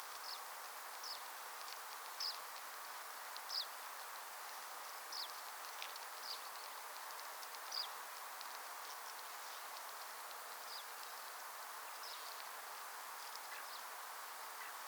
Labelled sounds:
Tawny Pipit (Anthus campestris)
- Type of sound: flight call
- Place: Davron, Yvelines, Île-de-France, France
- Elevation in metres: 110
- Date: 2021-09-03 08:00
- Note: Bird in migration